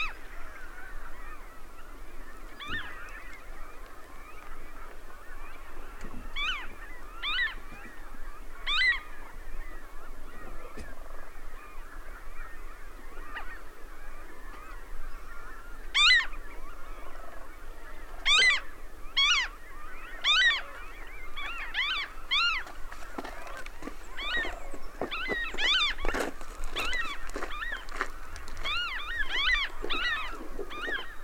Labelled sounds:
Franklin's Gull (Leucophaeus pipixcan)
- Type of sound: Recorded on a Marantz PMD661 recorder using a Sennheiser ME66 microphone. playback-used:no